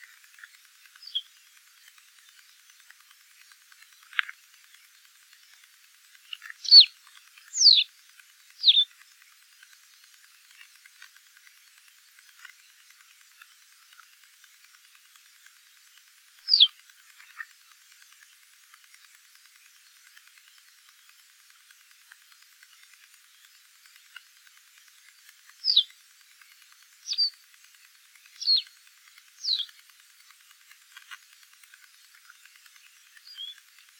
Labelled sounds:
Long-billed Pipit (Anthus similis)
- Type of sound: call